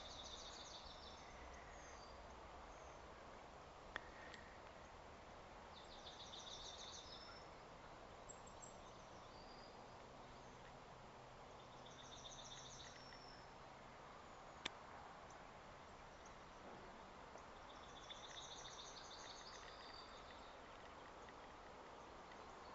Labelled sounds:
Marsh Tit (Poecile palustris)
- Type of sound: song